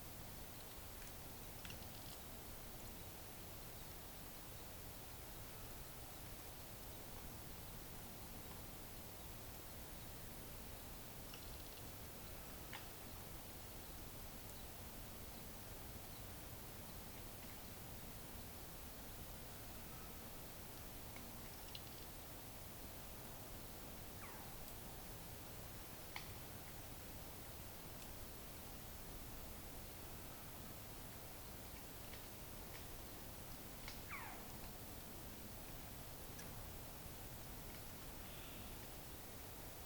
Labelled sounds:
Australian Owlet-nightjar (Aegotheles cristatus)
- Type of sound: call